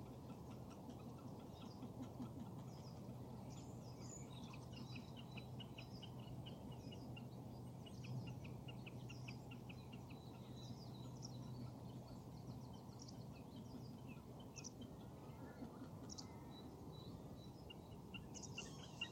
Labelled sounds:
Common Snipe (Gallinago gallinago)
- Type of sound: call